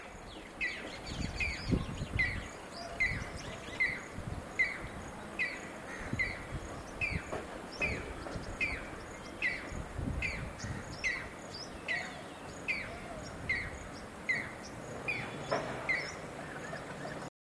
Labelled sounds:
Jacobin Cuckoo (Clamator jacobinus)
- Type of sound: call
- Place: Durgapur, Bardhaman, West Bengal, India
- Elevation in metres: 80
- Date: 2013-08-15 13:30